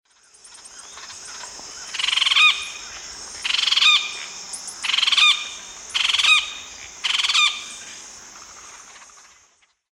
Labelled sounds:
Yellow-tufted Woodpecker (Melanerpes cruentatus)
- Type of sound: call
- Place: Napo: 'Gareno (Guaponi) Lodge', Ecuador
- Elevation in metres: 480